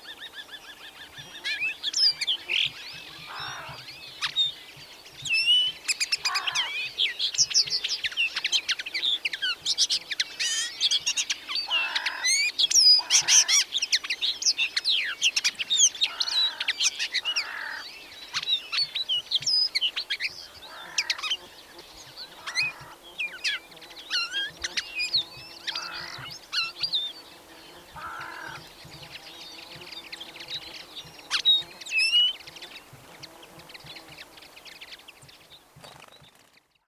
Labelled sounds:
Common Linnet (Linaria cannabina)
- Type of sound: song